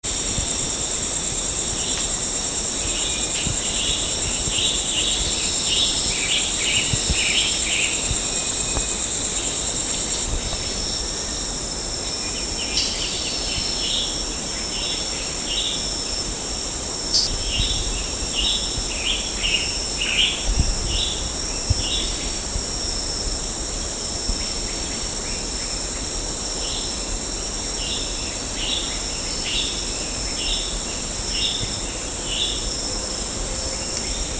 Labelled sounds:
Yellow-bellied Bulbul (Alophoixus phaeocephalus)
- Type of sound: song
- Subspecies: connectens
- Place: Malaysia Borneo Rainforest Lodge, Danum Valley, Sabah, Borneo, Malaysia
- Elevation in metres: 300
- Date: 2009-08-11